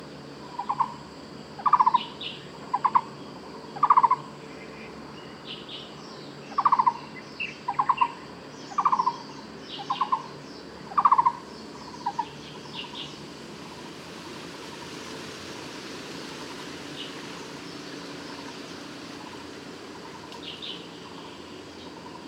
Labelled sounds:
Taiwan Barbet (Psilopogon nuchalis)
- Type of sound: song
- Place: Beinan Cultural Park, Taiwan
- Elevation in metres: 50
- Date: 2020-04-23 06:30